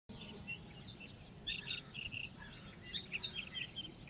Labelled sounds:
Western Marsh Harrier (Circus aeruginosus)
- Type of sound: begging call
- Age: juvenile
- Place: Oder-Spree (near Spreenhagen), Brandenburg, Germany
- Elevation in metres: 40
- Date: 2016-06-19 06:40